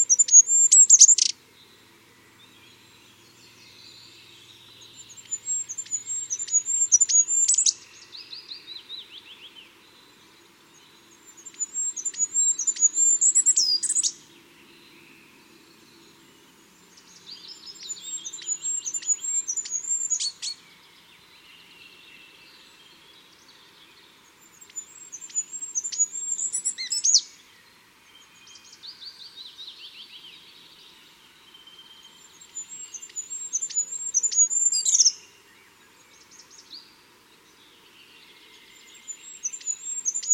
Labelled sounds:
Goldcrest (Regulus regulus)
- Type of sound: song